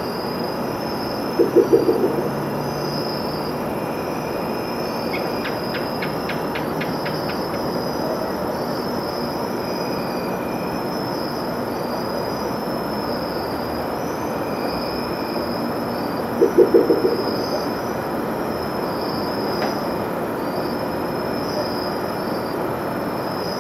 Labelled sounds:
Spectacled Owl (Pulsatrix perspicillata)
- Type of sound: call